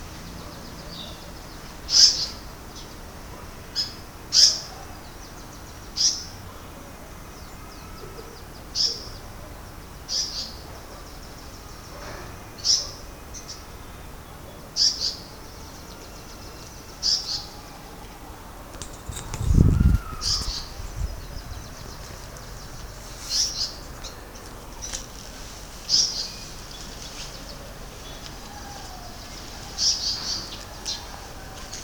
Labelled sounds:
African Paradise Flycatcher (Terpsiphone viridis)